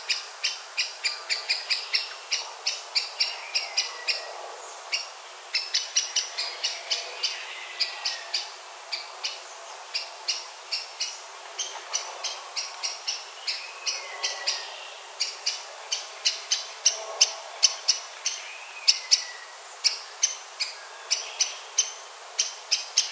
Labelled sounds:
Downy Woodpecker (Dryobates pubescens)